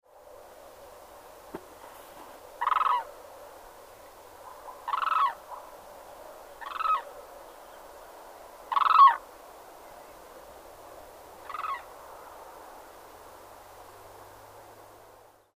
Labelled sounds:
Common Crane (Grus grus)
- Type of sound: call
- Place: Estuary of Narew and Wkra Rivers, Poland
- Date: 2010-02-27 13:00